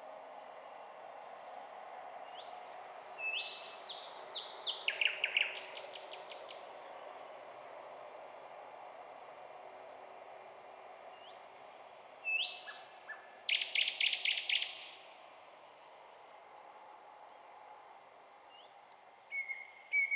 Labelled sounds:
Thrush Nightingale (Luscinia luscinia)
- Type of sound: song